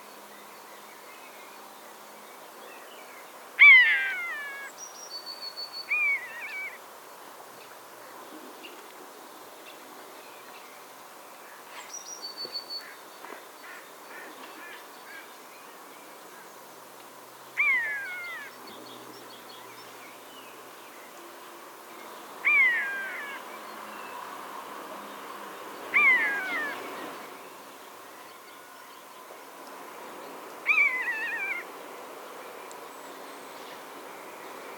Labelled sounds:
Common Buzzard (Buteo buteo)
- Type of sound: flight call